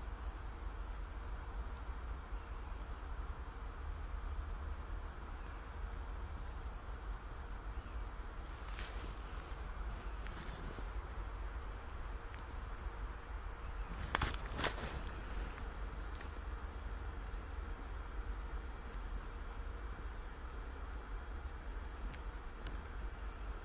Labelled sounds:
Eurasian Jay (Garrulus glandarius)